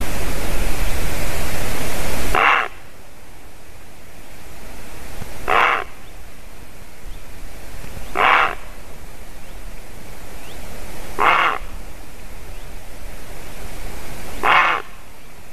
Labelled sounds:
Grey Heron (Ardea cinerea)
- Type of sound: call
- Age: adult, uncertain
- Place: Vecpils pagasts, Durbe Municipality, Latvia
- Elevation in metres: 70
- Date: 2022-07-27 18:42